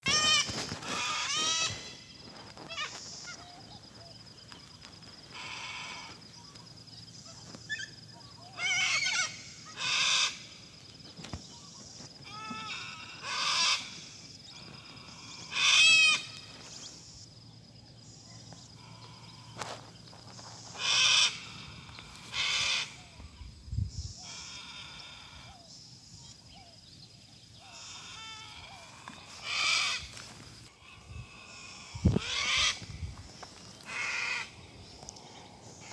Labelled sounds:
Little Corella (Cacatua sanguinea)
- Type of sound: call
- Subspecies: sanguinea
- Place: Muirhead, City of Darwin, Northern Territory, Australia
- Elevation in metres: 20
- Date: 2021-12-30 08:32